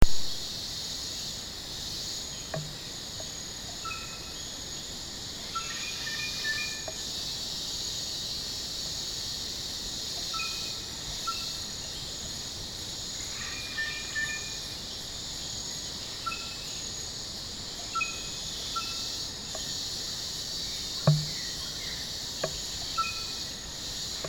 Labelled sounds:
Malayan Black Magpie (Platysmurus leucopterus)
- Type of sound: call
- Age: adult
- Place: Tanintharyi, Myeik, Tanintharyi Region, Myanmar
- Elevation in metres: 140
- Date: 2015-06-09 16:30